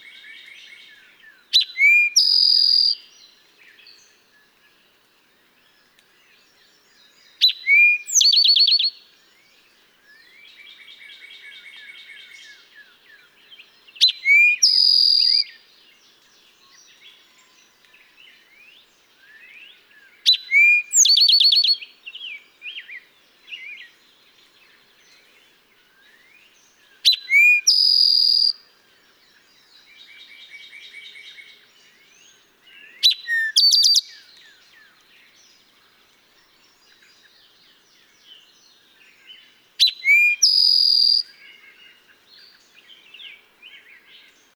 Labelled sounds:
Eastern Towhee (Pipilo erythrophthalmus)
- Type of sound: dawn song